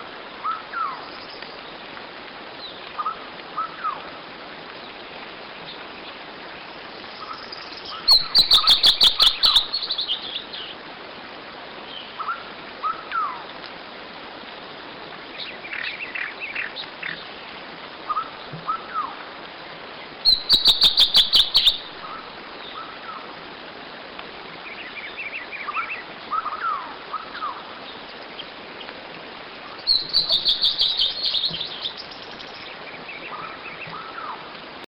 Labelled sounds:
Bertoni's Antbird (Drymophila rubricollis)
- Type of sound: song